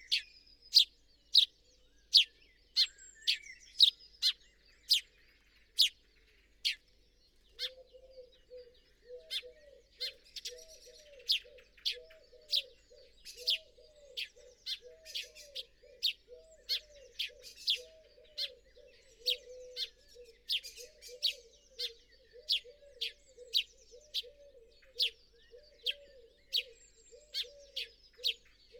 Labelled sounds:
House Sparrow (Passer domesticus)
- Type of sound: call